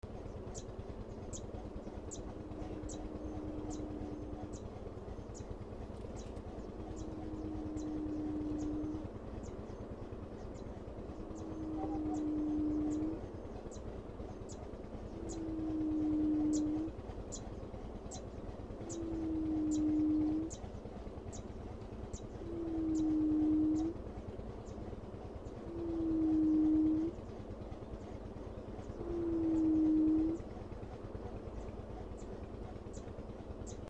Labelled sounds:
Common Buttonquail (Turnix sylvaticus)
- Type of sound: song
- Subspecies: sylvaticus
- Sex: female
- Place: sidi moussa-oualidia, el jadida, marruecos, Morocco
- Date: 2017-06-21
- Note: Sesión de canto 33 de la que vendremos a llamar hembra primera. En la parcela donde grabé el día 21 de junio se dio la atípica circunstancia de que había dos hembras de torillo cantando a la vez pues sus territorios eran anexos el uno al otro. Ignoro si cuando las poblaciones de esta especie estaban sanas esa situación era o no más frecuente, pero a día de hoy no lo es en absoluto. Coloqué dos grabadoras intentando que cada uno de los aparatos coincidieran cerca del cantadero de cada uno de los ejemplares. La hembra primera se mostraba mucho más activa cantando que la segunda y su voz era más ronca con llamadas más prolongadas. En alguna ocasión se escucha a la otra hembra respondiendo en la lejanía. Por desgracia hay motores de gasolina cercanos que los lugareños utilizan para accionar bombas de agua con las que regar sus parcelas de cultivo, pero el audio tiene el suficiente interés ornitológico como para subirlo a la web aun con un fuerte filtraje el cual, por otra parte, no parece afectar al canto demasiado debido a su concreto rango de frecuencia sonora. El torillo andaluz tiene una interesante inversión en los papeles sexuales poco frecuente en las aves, ya que la hembra, que es más colorida y casi un tercio mayor que el macho, canta y defiende el territorio mientras que él es quien incuba y cuida de los polluelos